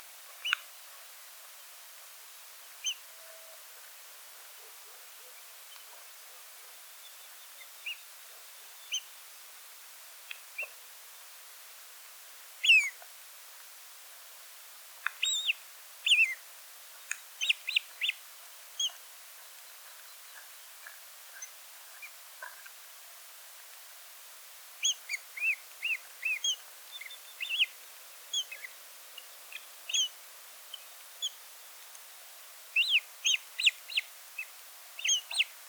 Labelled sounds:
American Oystercatcher (Haematopus palliatus)
- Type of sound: call
- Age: nestling
- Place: Topolobampo, Ahome, Sinaloa, Mexico
- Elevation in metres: 40
- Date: 2020-04-09 07:00
- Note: mic. parabólico MA1Len 13 en grabadora Tascam DR-40x